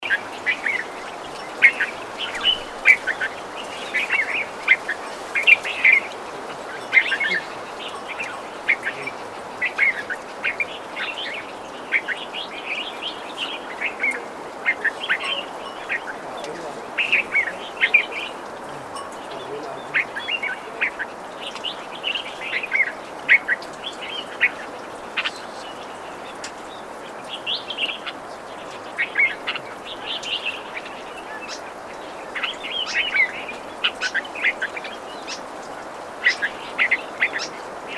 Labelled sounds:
Red-vented Bulbul (Pycnonotus cafer)
- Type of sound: call, song
- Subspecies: bengalensis
- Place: Tashigang, Trashigang, Bhutan
- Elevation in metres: 800
- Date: 2012-11-19 09:00
- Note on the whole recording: Several birds seen in open brush and pine habitat next to the road below Trashigang